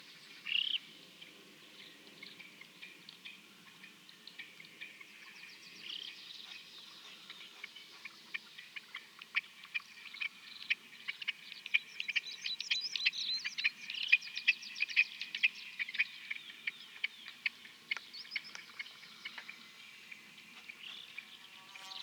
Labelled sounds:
Rock Partridge (Alectoris graeca)
- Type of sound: subsong
- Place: Arrondissement de Thonon-les-Bains (near Vacheresse), Haute-Savoie, Auvergne-Rhône-Alpes, France
- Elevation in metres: 1700
- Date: 2022-06-06 07:00